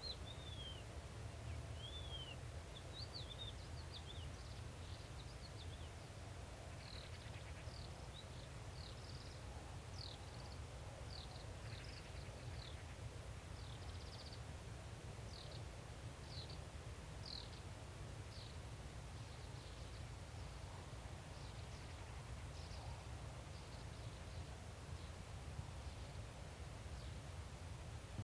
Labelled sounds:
Mediterranean Short-toed Lark (Alaudala rufescens)
- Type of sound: song